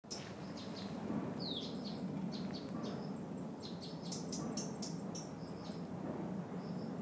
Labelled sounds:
Hainan Blue Flycatcher (Cyornis hainanus)
- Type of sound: call
- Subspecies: hainanus
- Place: Hong Kong, Yuen Long District, New Territories, China
- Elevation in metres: 0
- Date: 2018-08-22 13:00
- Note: adult male